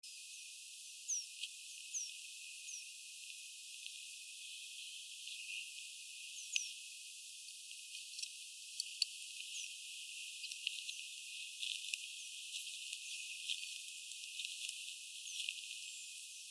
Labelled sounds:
White-crowned Penduline Tit (Remiz coronatus)
- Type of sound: call
- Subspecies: coronatus
- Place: Shieli District, Kyzylorda Province, Kazakhstan
- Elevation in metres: 140
- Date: 2014-05-01 17:30